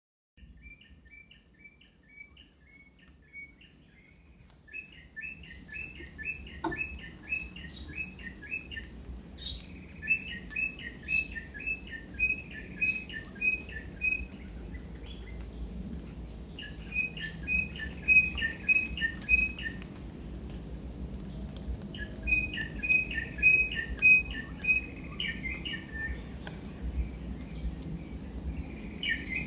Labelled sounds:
Rufous-tailed Tailorbird (Orthotomus sericeus)
- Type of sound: song
- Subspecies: sericeus
- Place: Sibu Lake Garden, Bahagian Sibu, Sarawak, Malaysia
- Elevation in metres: 20
- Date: 2018-12-12 7:00
- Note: Taken from a wooden boardwalk, bird was probably quite near, about 4m away in a dense tree